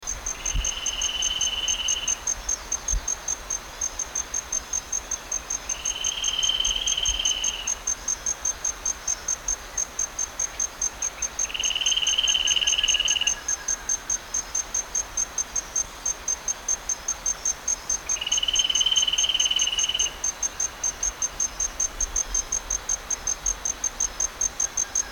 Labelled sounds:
Trilling Gnatwren (Ramphocaenus melanurus)
- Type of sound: call, song
- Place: Santa Catarina; Serra do Javi, Brazil
- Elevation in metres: 400
- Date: 2004-05-01
- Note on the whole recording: Previously published on AVoCet as AV10295. Certainty: 100%. ID determined by: not specifically indicated; recordist normally sees birds recorded and indicates if any question; matches XC cuts. Response to playback. GPS: Cotinga 24 (2005): 45_54. Habitat: scrub. frantic calls in second part a response to playback of trills in the first